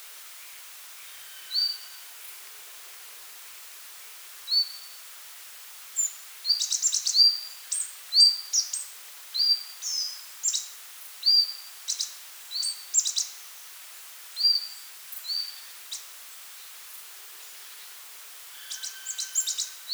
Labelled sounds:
Marsh Tit (Poecile palustris)
- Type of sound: call